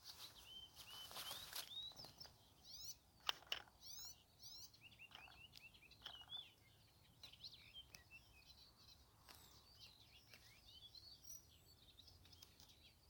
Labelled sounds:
Icterine Warbler (Hippolais icterina)
- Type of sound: song